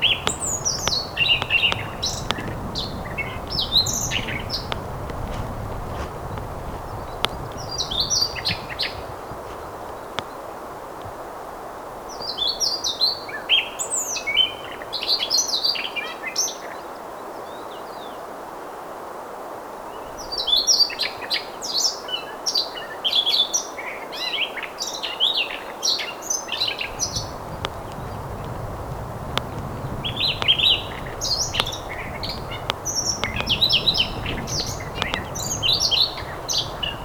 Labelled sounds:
Siberian Rubythroat (Calliope calliope)
- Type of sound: song